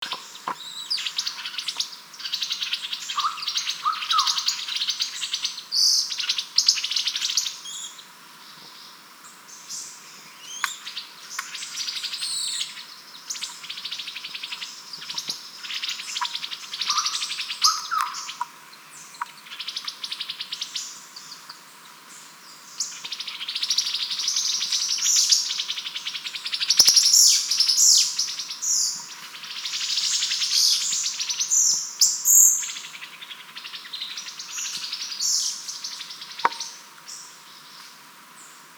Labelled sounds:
Olive-green Tanager (Orthogonys chloricterus)
- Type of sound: call, song
- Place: São Miguel Arcanjo, São Paulo, Brazil
- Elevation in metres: 800
- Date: 2020-06-19 06:30
- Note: FCF 2854